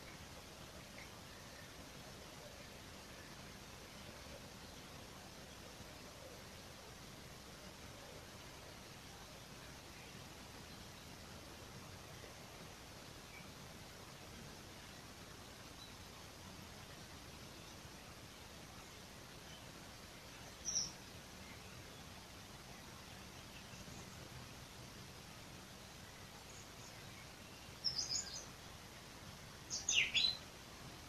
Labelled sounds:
Song Thrush (Turdus philomelos)